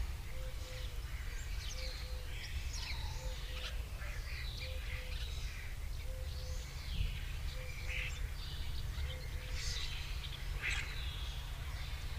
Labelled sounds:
Spotless Starling (Sturnus unicolor)